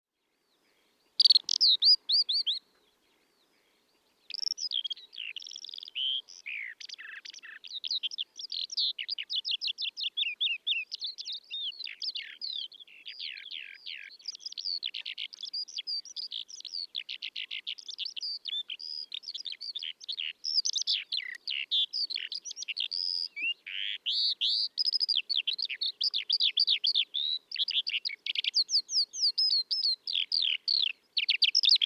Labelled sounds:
Eurasian Skylark (Alauda arvensis)
- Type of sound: song
- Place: Ryholm, Västra Götaland, Sweden
- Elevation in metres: 100
- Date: 2017-03-11 10:29